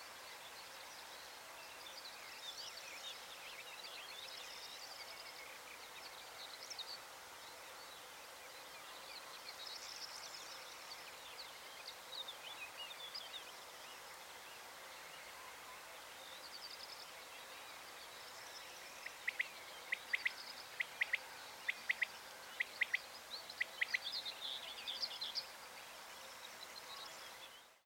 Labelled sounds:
Common Quail (Coturnix coturnix)
- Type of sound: song